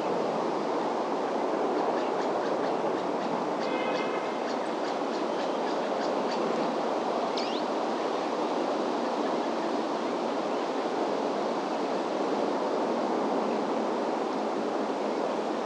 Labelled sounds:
Pallas's Leaf Warbler (Phylloscopus proregulus)
- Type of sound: song